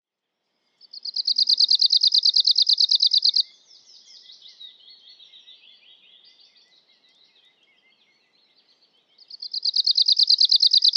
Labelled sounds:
Arctic Warbler (Phylloscopus borealis)
- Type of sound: song
- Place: Tjulträsk, Sorsele Municipality, Västerbotten County, Sweden
- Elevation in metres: 550
- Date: 2023-06-29 02:30